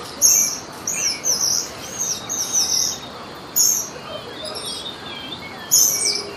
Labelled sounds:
Variegated Flycatcher (Empidonomus varius)
- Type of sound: song
- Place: Setor Samambaia, mata seca, perto da UFG-Agronomia, Goiânia-Goiás, Brazil
- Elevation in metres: 750
- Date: 2019-09-21 7:28